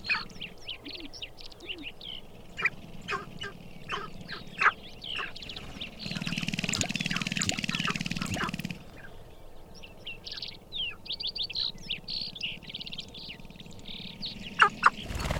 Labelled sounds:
Sharp-tailed Grouse (Tympanuchus phasianellus)